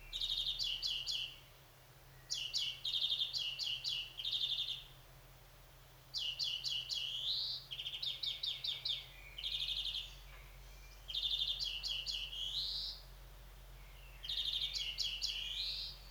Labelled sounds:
European Greenfinch (Chloris chloris)
- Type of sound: song